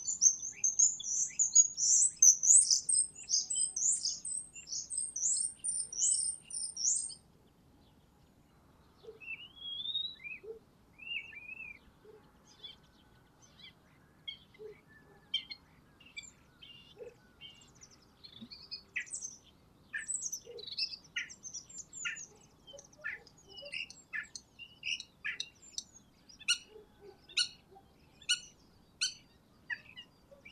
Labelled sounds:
Common Starling (Sturnus vulgaris)
- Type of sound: song